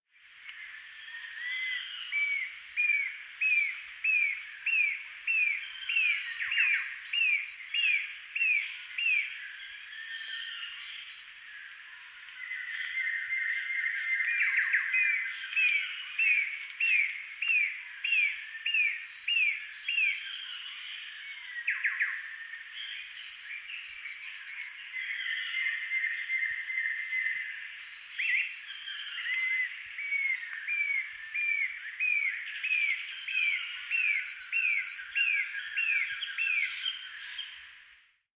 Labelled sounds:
Ihering's Antwren (Myrmotherula iheringi)
- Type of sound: song
- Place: Amazon Manu Lodge, Madre de Dios, Peru
- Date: 2009-07-22 17:00
- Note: ID certainty 100%. (Archiv. tape 543 side A track 59 seq. A)